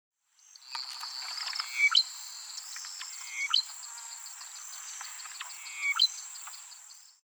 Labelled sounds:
Croaking Cisticola (Cisticola natalensis)
- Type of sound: song
- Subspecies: strangei
- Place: Ruma National Park, Kenya
- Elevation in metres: 1250
- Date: 2017-11-26 13:00